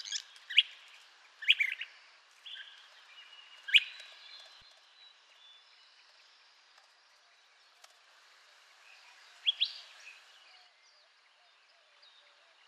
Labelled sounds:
Brown-crested Flycatcher (Myiarchus tyrannulus)
- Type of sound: call